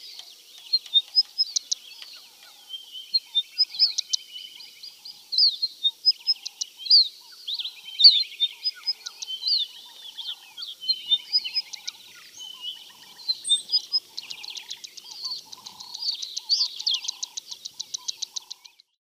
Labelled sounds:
Cloud Cisticola (Cisticola textrix)
- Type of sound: song